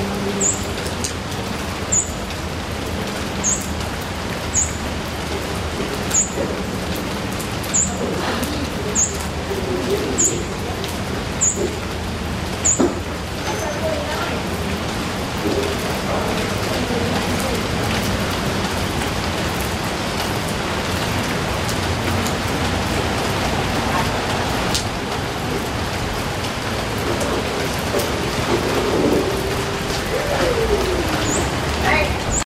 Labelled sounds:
Scarlet-backed Flowerpecker (Dicaeum cruentatum)
- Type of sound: song